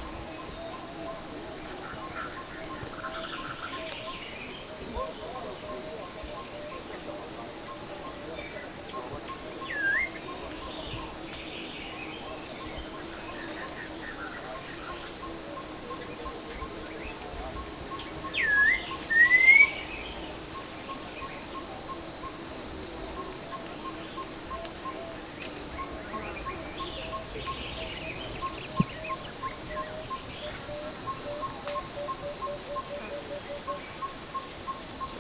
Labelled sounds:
Tanzanian Illadopsis (Illadopsis distans)
- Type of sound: song